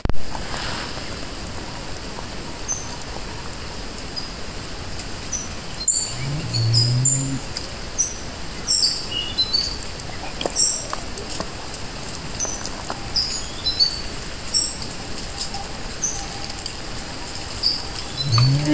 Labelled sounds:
Cinnamon-bellied Saltator (Saltator grandis)
- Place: Apomos, San Ignacio Municipality, Sinaloa, Mexico
- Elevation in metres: 280
- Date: 2020-11-29 13:30
- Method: in the hand
- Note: This recording was made in the riverbed of a dry river, inside a canyon. The bird was heard perched in a tree of medium height. I couldn't watch it. . Esta grabación fue realizada en el cauce de un río de temporal, dentro de un cañón. El ave se escuchaba perchada en un árbol de altura mediana. No pude observarla